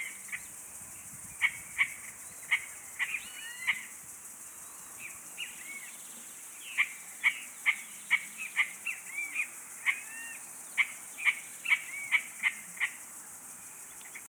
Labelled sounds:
Henna-capped Foliage-gleaner (Clibanornis rectirostris)
- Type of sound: alarm call